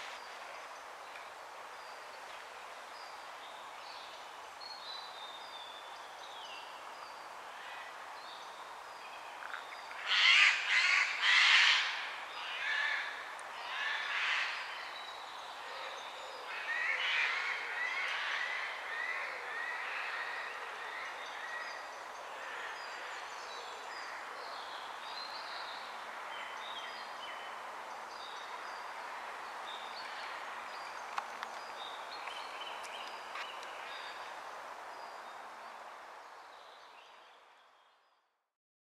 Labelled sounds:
Eurasian Jay (Garrulus glandarius)
- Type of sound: alarm call